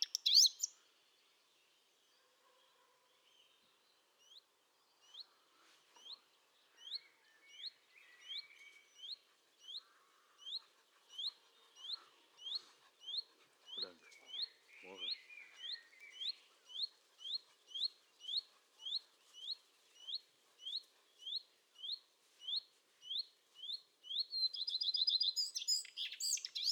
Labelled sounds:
Common Redstart (Phoenicurus phoenicurus)